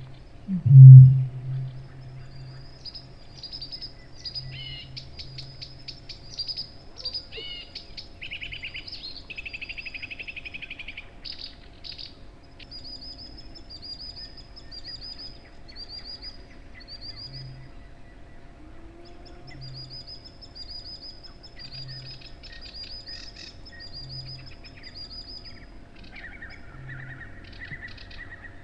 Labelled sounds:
Eurasian Bittern (Botaurus stellaris)
- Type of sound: song